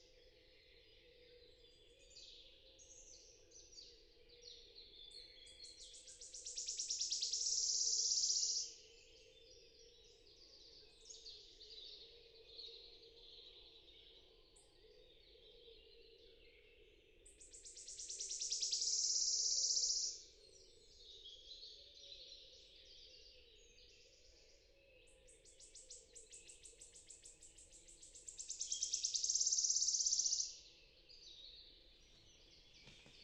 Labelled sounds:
Wood Warbler (Phylloscopus sibilatrix)
- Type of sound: song